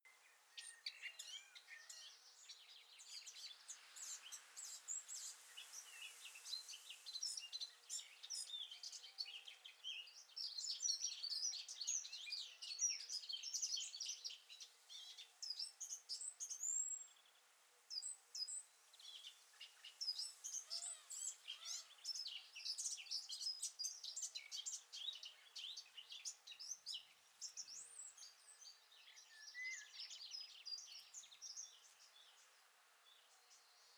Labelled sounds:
Garden Warbler (Sylvia borin)
- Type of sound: song
- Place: Beaucamps-Ligny, Nord, Hauts-de-France, France
- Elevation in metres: 40
- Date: 2020-04-12 08:13